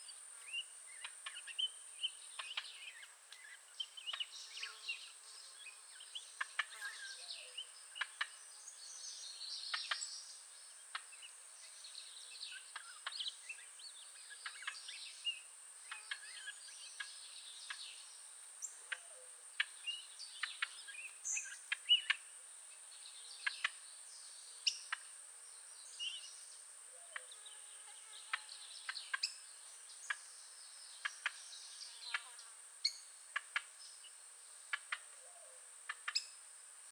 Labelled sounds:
Black-headed Grosbeak (Pheucticus melanocephalus)